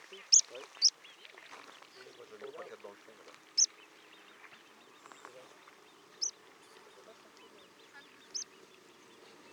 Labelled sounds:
Water Pipit (Anthus spinoletta)
- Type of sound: flight call
- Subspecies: blakistoni
- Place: Tsagaan Burgaasanii Hüryee, Zereg, Khovd, Mongolia
- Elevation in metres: 1100
- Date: 2022-09-02 17:30